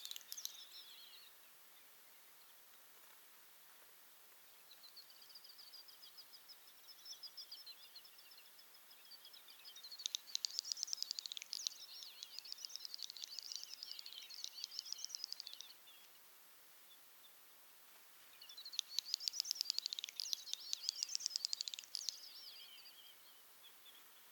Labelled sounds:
Great Snipe (Gallinago media)
- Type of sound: song